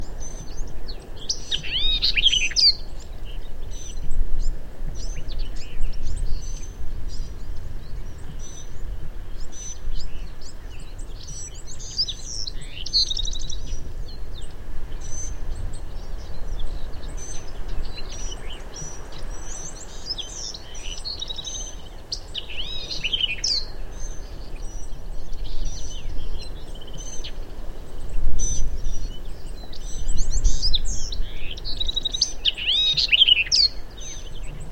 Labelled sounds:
White-eyed Vireo (Vireo griseus)
- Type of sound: song
- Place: General Bravo, Nuevo León, Mexico
- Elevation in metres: 260
- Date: 2017-07-16 09:30